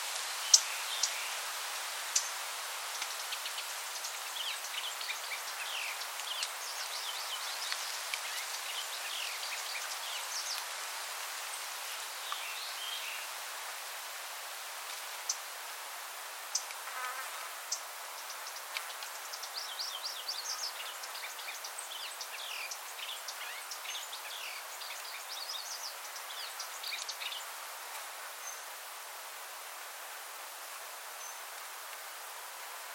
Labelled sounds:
MacGillivray's Warbler (Geothlypis tolmiei)
- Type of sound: song
- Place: North Canyon, Kaibab Plateau, Coconino County, Arizona, United States
- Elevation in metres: 2400
- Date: 2014-06-14 15:00
- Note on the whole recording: Bizarre whisper song heavily incorporating mimicry (Green-tailed Towhee, Western Tanager, Northern Flicker, Pine Siskin, others?) in the style of a goldfinch. Call notes can be heard distinctly leading into the song, recalling the flight song of a Common Yellowthroat (Geothlypis trichas). The bird was singing very quietly from low in a dense thicket, calling regularly. Not seen while singing this song, but later what was presumably the same bird began singing a normal song less than 10 meters away, presumably in response to singing neighbors, and was seen. A Warbling Vireo sings in the background at 0:12. The second half of the recording is better, beginning at 0:37